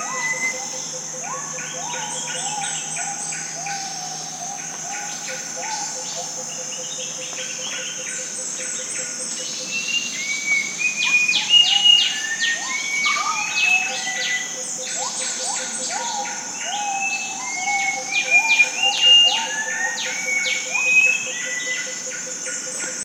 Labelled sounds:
Sooty-capped Babbler (Malacopteron affine)
- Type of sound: song